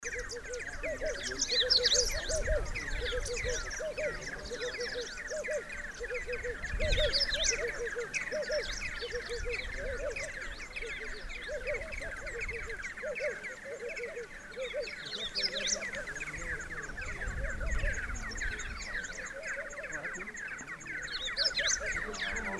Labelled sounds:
Yellow-throated Seedeater (Crithagra flavigula)
- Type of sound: call, song
- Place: Melka Ghebdu, North Shewa, Amhara, Ethiopia
- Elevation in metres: 1400
- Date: 2015-01-06 09:32